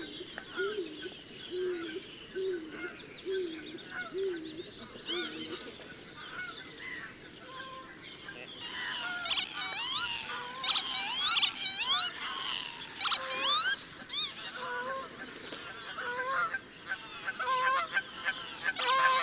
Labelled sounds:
Northern Lapwing (Vanellus vanellus)
- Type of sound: song